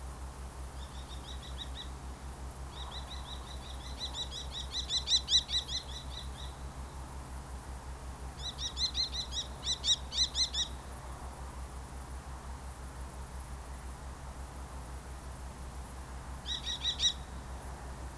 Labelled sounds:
Common Kestrel (Falco tinnunculus)
- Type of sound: call, flight call
- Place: Aichtal nocmig, Stuttgart, Baden-Württemberg, Germany
- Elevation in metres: 380
- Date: 2023-08-01 20:30